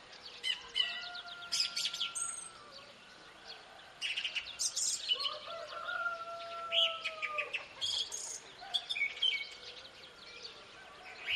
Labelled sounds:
Song Thrush (Turdus philomelos)
- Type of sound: song